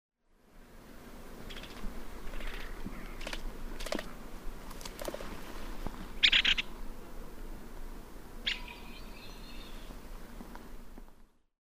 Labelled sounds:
White-winged Woodpecker (Dendrocopos leucopterus)
- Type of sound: call
- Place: Zheltorangy, Kazakhstan
- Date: 2023-05-25 14:00
- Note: Call in flight and wingnoise, female bird